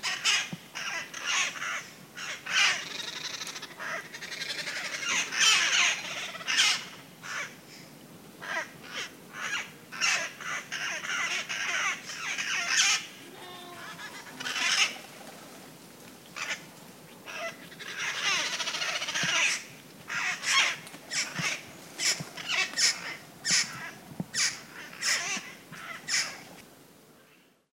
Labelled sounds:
Red-masked Parakeet (Psittacara erythrogenys)